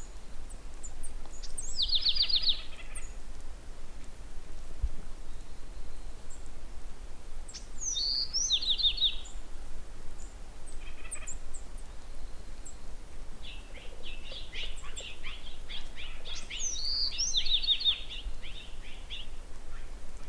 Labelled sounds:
Bewick's Wren (Thryomanes bewickii)
- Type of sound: song